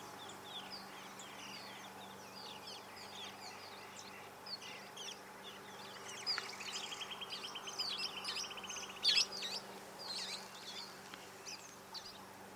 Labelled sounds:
Grey-capped Social Weaver (Pseudonigrita arnaudi)
- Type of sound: song
- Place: Maanzoni, Machakos, Kenya
- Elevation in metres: 1700
- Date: 2015-06-21 14:30